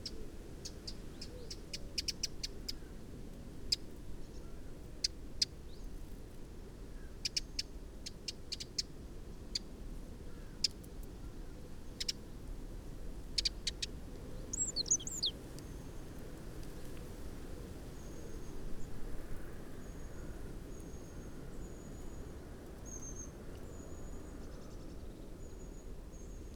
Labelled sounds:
Eurasian Wren (Troglodytes troglodytes)
- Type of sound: call
- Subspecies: troglodytes
- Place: Ryedale District, (near Helperthorpe), North Yorkshire, England, United Kingdom
- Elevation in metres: 80
- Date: 2019-08-30 07:40